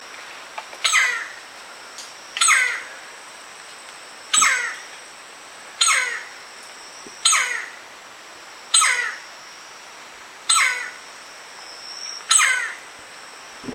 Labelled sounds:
Red-necked Woodpecker (Campephilus rubricollis)
- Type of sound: call
- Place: Kourou, Roche-Corail, French Guiana
- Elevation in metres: 60
- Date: 2018-06-19 11:00